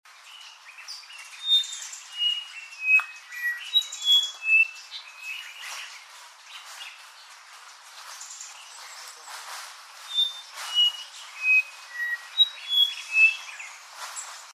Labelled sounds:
Chinspot Batis (Batis molitor)
- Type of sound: song
- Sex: male
- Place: Lake Mburo National Park, Uganda
- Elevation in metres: 1300
- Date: 2013-07-03 14:00